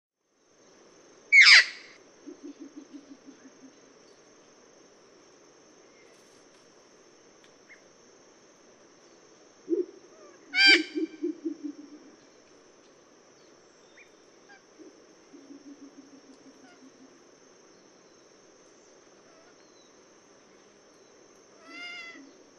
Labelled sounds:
Crimson Shining Parrot (Prosopeia splendens)
- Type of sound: call
- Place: Vunisea - Namara Road, Kadavu, Fiji
- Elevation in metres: 100
- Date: 2012-06-28 15:33